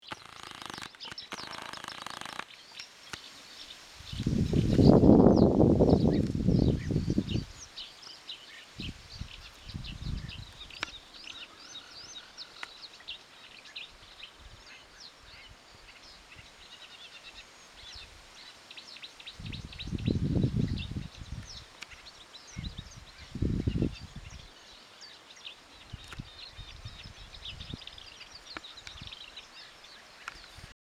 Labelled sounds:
Marsh Warbler (Acrocephalus palustris)
- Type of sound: song
- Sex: male
- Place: Toky, Pidvolochys'kyi district, Ternopil's'ka oblast, Ukraine
- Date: 2016-06-19 19:53